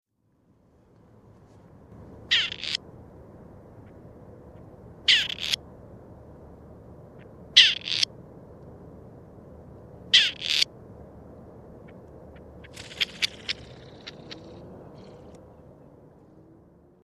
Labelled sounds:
Grey Partridge (Perdix perdix)
- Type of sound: flight call, song
- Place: Lampertheim, Hessen, Germany
- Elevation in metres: 90
- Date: 2010-04-02 21:00
- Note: bird singing close by, then flying off. Recording Equipment: Telinga Pro7 + Tascam HDP2